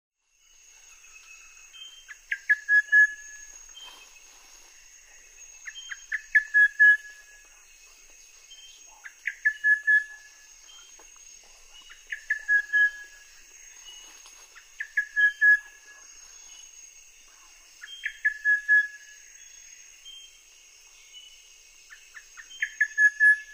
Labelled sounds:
Rufous-winged Illadopsis (Illadopsis rufescens)